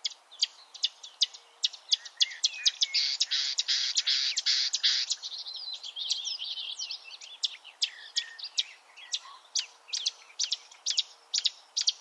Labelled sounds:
Marsh Warbler (Acrocephalus palustris)
- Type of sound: song